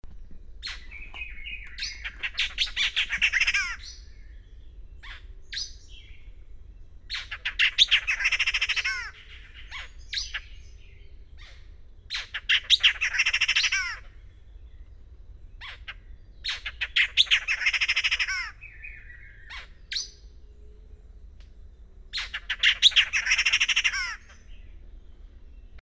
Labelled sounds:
Black-headed Saltator (Saltator atriceps)
- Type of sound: call, song
- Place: Eco Finca Luna del Puente, Santa Cruz de Yojoa, Departamento de Cortés, Honduras
- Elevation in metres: 650
- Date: 2019-07-04 07:50